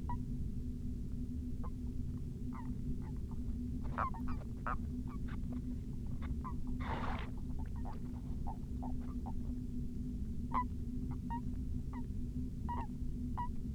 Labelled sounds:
Common Toad (Bufo bufo)
- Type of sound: advertisement call